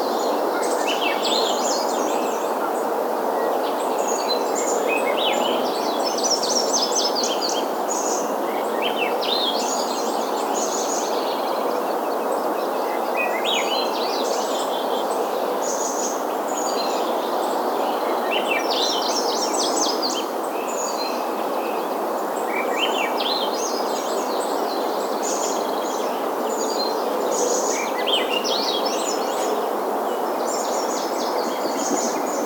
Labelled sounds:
Swainson's Thrush (Catharus ustulatus)